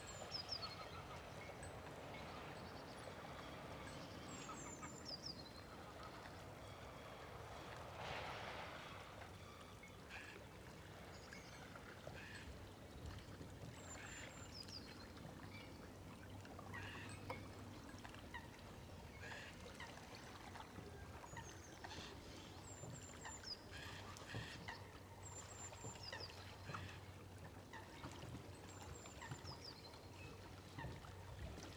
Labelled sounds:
Greylag Goose (Anser anser)